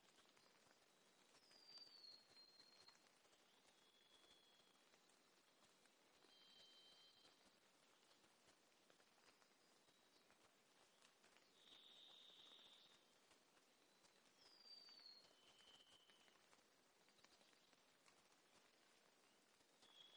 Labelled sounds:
Varied Thrush (Ixoreus naevius)
- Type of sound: song